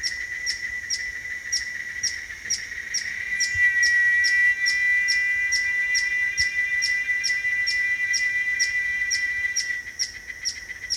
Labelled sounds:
Black-throated Mango (Anthracothorax nigricollis)
- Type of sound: song